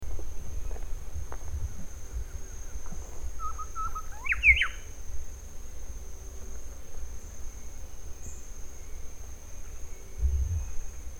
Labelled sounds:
Golden-winged Cacique (Cacicus chrysopterus)
- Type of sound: song
- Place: Forestal Belga (Cruce Caballero), San Pedro, Misiones, Argentina
- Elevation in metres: 420
- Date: 2019-10-17 10:00
- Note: BLL532-08 "AVES ARGENTINAS/AOP Inventario Fauna"